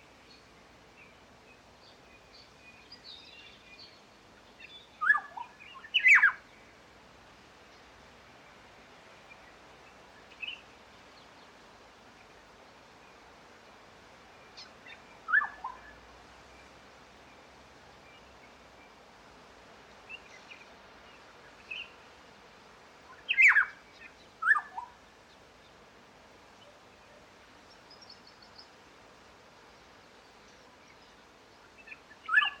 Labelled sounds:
Black-headed Oriole (Oriolus larvatus)
- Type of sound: song